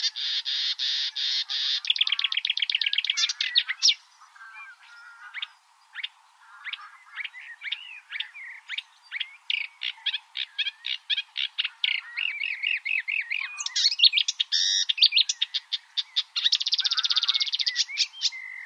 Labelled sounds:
Marsh Warbler (Acrocephalus palustris)
- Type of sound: song